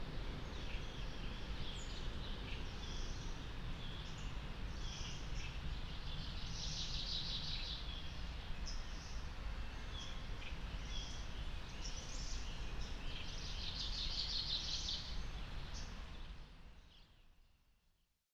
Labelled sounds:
Arctic Warbler (Phylloscopus borealis)
- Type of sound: song